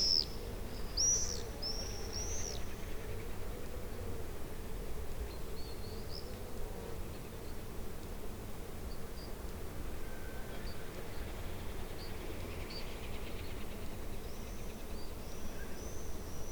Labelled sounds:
Common Swift (Apus apus)
- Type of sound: song